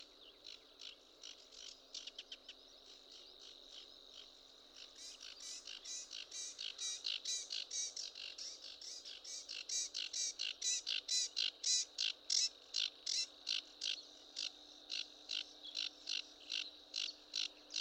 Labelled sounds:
Sedge Warbler (Acrocephalus schoenobaenus)
- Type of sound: imitation, song, mimicry/imitation
- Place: Observatoire de la Réserve Naturelle de l'Estuaire de la Seine (near Gonfreville-l'Orcher), Seine-Maritime, Normandie, France
- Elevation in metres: 10
- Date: 2022-04-26 06:11